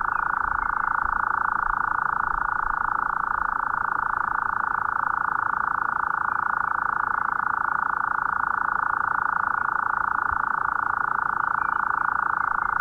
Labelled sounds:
Rufous-cheeked Nightjar (Caprimulgus rufigena)
- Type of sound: song